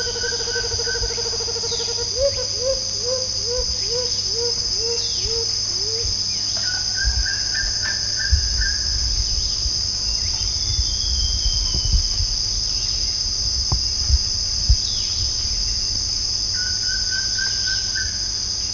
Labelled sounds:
Striated Antthrush (Chamaeza nobilis)
- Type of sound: call